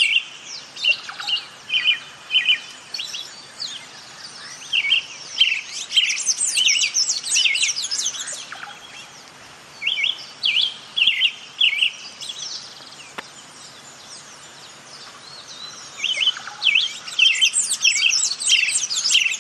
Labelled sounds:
Palm Tanager (Thraupis palmarum)
- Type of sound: song